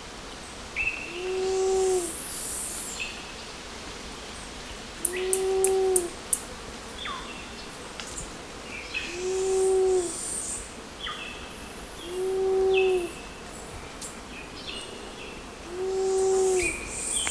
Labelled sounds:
Key West Quail-Dove (Geotrygon chrysia)
- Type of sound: song